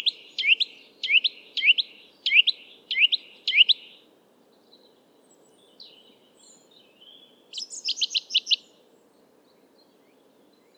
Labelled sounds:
Song Thrush (Turdus philomelos)
- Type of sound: song